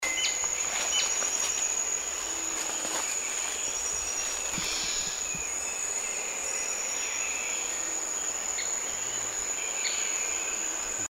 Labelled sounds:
Ochre-bellied Flycatcher (Mionectes oleagineus)
- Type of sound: song
- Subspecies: assimilis
- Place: Bosque del Rio Tigre Lodge, Osa Peninsula, Costa Rica
- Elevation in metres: 130
- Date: 2014-01-21 10:00